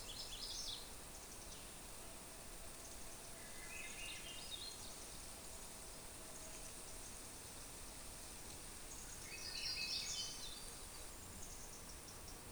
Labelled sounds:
Swainson's Thrush (Catharus ustulatus)
- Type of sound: song